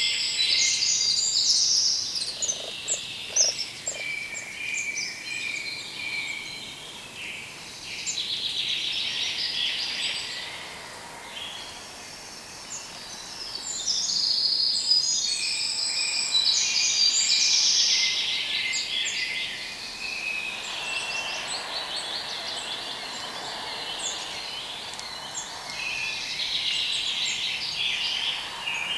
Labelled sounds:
European Crested Tit (Lophophanes cristatus)
- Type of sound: aberrant
- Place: Angarnsjöängen, Angarn, Uppland, Sweden
- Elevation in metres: 10
- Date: 2019-05-11 06:48